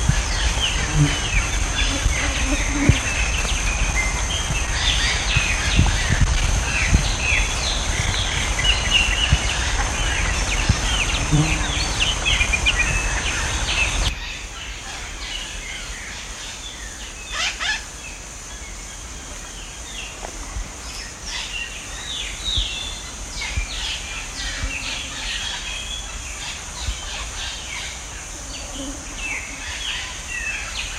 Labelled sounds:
Red-shouldered Macaw (Diopsittaca nobilis)
- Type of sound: call